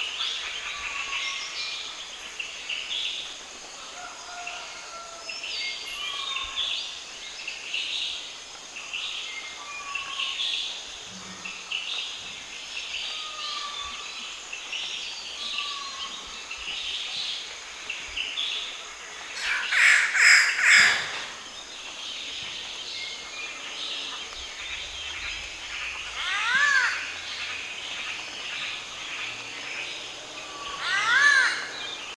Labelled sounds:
Sickle-billed Vanga (Falculea palliata)